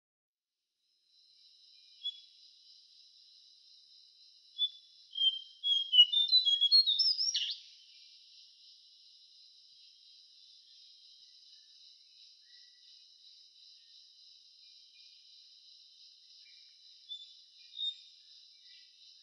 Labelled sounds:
Lesser Shortwing (Brachypteryx leucophris)
- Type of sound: song
- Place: Telecom loop. Fraser's Hill (Bukit Fraser), Pahang, Malaysia
- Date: 2014-05-25 07:45